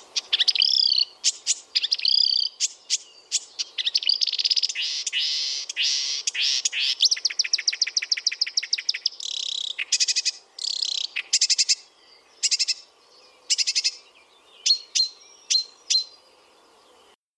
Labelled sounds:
Marsh Warbler (Acrocephalus palustris)
- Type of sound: song